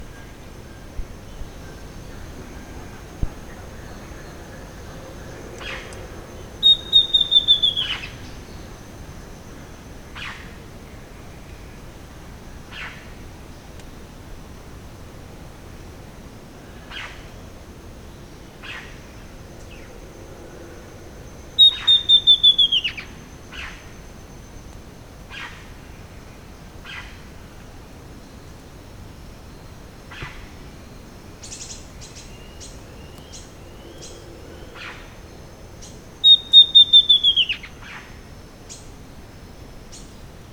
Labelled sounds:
Southern Chestnut-tailed Antbird (Sciaphylax hemimelaena)
- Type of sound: song
- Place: Aerodromo, Peru
- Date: 2009-07-29